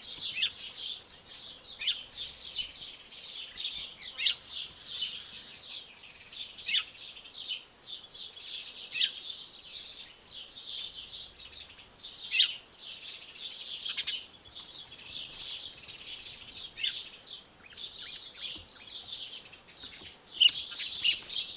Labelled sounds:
House Sparrow (Passer domesticus)